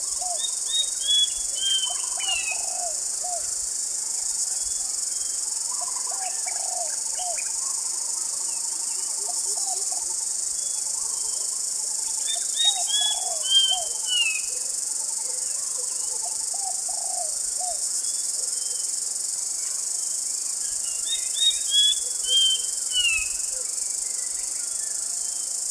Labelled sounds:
Indochinese Cuckooshrike (Lalage polioptera)
- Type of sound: song
- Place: Cat Tien - grassland area, Vietnam
- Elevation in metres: 120
- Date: 2018-03-21 17:00
- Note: In isolated trees in open grasslands, south of Park HQ